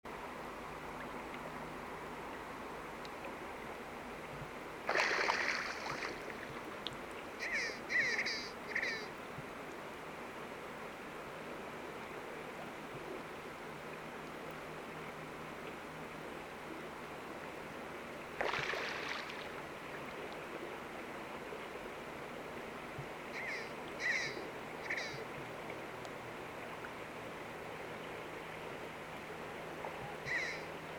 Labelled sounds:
Red-breasted Merganser (Mergus serrator)
- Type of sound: call
- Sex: male
- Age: adult
- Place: Camus na Sgianadin, An t' Eilean Sgitheanach, Na Gàidhealtachd, Scotland, United Kingdom
- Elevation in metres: 10
- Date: 2020-12-07 10:30
- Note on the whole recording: Two males displaying in front of two females in a coastal bay